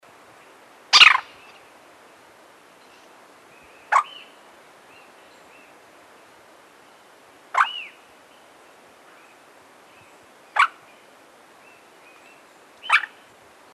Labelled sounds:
Chucao Tapaculo (Scelorchilus rubecula)
- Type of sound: call
- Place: Río Lenca, Parque Nacional Alerce Andino, Llanquihue, Los Lagos, Chile
- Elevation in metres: 170
- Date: 2020-02-25 17:05
- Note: DCB 799-3